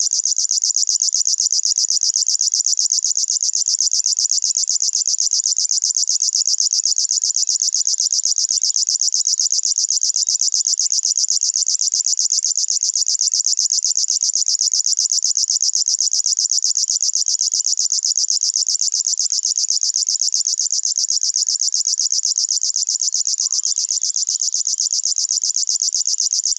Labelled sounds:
River Warbler (Locustella fluviatilis)
- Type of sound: song